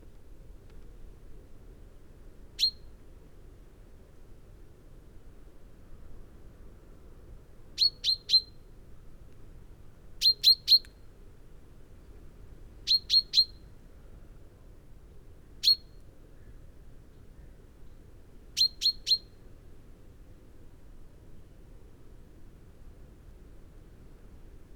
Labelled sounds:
Common Chaffinch (Fringilla coelebs)
- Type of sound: call
- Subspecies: coelebs
- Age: adult
- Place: Ryedale District (near Helperthorpe), North Yorkshire, England, United Kingdom
- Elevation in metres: 80
- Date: 2021-01-30 08:57